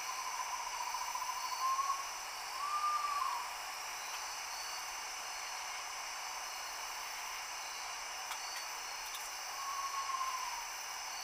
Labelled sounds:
Eastern Screech Owl (Megascops asio)
- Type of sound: call